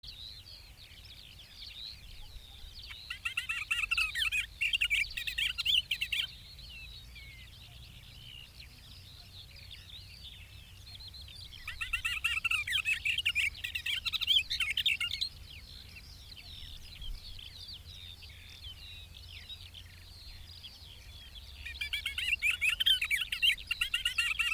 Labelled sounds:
Booted Warbler (Iduna caligata)
- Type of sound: song
- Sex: male
- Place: Dombarovsky District, Orenburgskaya oblast, Russian Federation
- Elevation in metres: 280
- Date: 2014-05-18 05:30